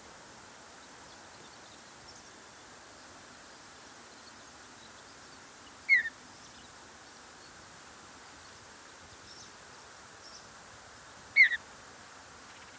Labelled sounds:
Mountain Bluebird (Sialia currucoides)